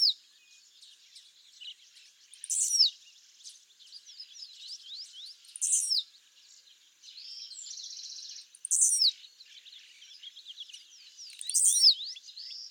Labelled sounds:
Blue-black Grassquit (Volatinia jacarina)
- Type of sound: song